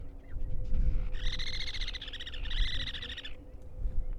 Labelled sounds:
Dot-winged Crake (Laterallus spiloptera)
- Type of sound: call
- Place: Hualpén, Concepcion, Región del Bío Bío, Chile
- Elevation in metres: 20
- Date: 2019-05-19 09:30